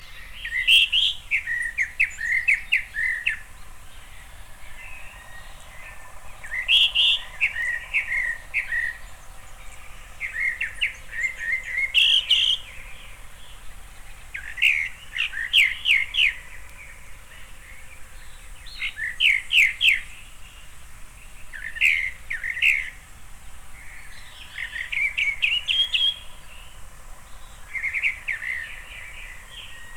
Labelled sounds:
Tropical Mockingbird (Mimus gilvus)